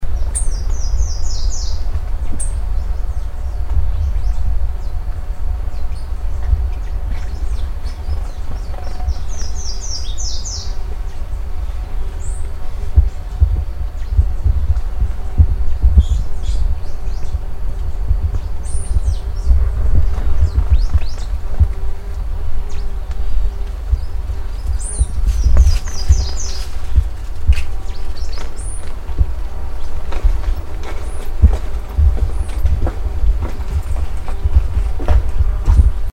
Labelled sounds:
Slate-throated Whitestart (Myioborus miniatus)
- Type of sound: song
- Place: Municipio El Calvario (Meta), Colombia
- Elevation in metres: 2100
- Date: 2012-03-03 07:19